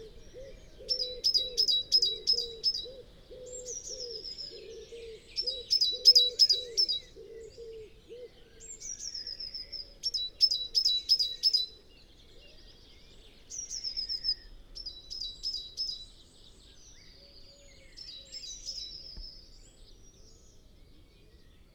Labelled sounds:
Great Tit (Parus major)
- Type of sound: song